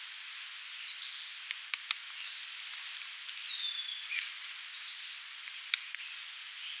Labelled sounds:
Jamaican Becard (Pachyramphus niger)
- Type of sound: song
- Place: Ecclesdown Road, Portland Parish, Jamaica
- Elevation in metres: 140
- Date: 2018-07-13 08:00